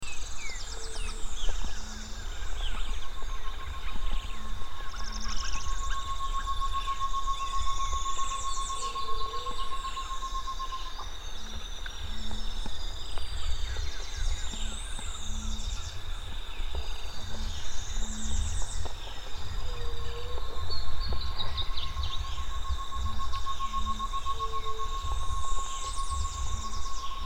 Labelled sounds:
Short-tailed Antthrush (Chamaeza campanisona)
- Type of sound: song
- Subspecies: tshororo
- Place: Forestal Belga (Cruce Caballero), San Pedro, Misiones, Argentina
- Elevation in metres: 420
- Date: 2019-10-13 10:00
- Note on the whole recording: BLL520-01 "AVES ARGENTINAS/AOP Inventario Fauna"